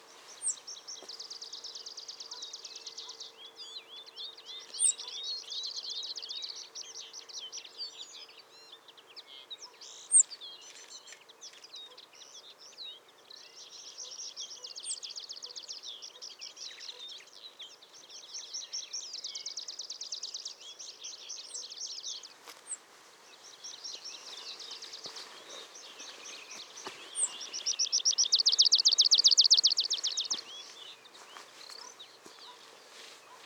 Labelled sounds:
Rock Bunting (Emberiza cia)
- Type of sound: call
- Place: La Salette-Fallavaux, Isère, Auvergne-Rhône-Alpes, France
- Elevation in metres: 1900
- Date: 2021-05-29 06:00